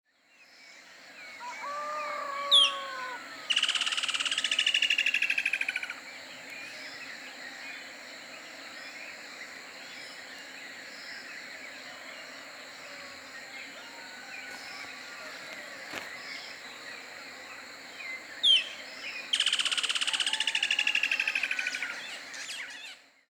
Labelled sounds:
Woodland Kingfisher (Halcyon senegalensis)
- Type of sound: call
- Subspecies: senegalensis
- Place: Nchorora Spring, Lake Bogoria, Kenya
- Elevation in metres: 1000
- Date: 2018-11-04 05:30